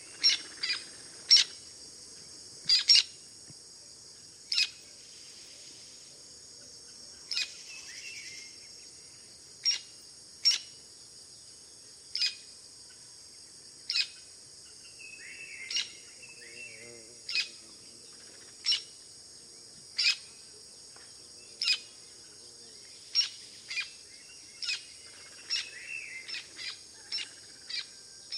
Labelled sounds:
Coleto (Sarcops calvus)
- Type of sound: call
- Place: Davao City, Davao del Sur, Davao Region, Philippines
- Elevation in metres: 800
- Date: 2016-03-27 08:30